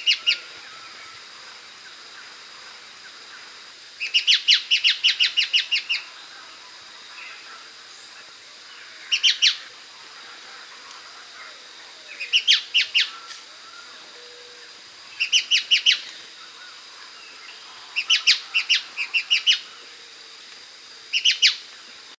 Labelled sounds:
Fuscous Flycatcher (Cnemotriccus fuscatus)
- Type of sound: call